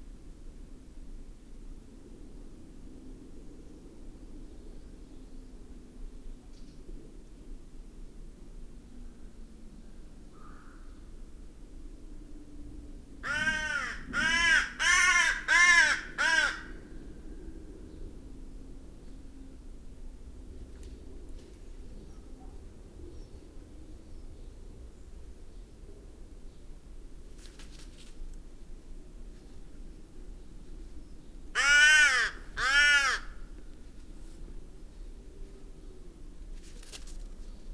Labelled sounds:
Carrion Crow (Corvus corone)
- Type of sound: call